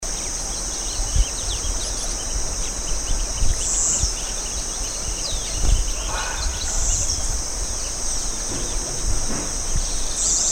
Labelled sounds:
Wing-barred Seedeater (Sporophila americana)
- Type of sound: song
- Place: El Ceibo Station, Braulio Carrillo National Park, Costa Rica
- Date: 2009-06-14